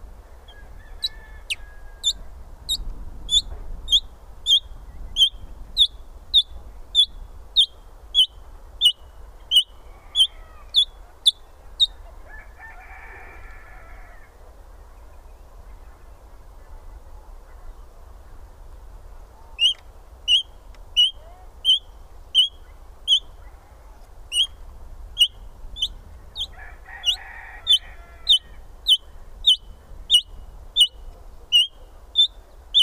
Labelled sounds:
Black-winged Kite (Elanus caeruleus)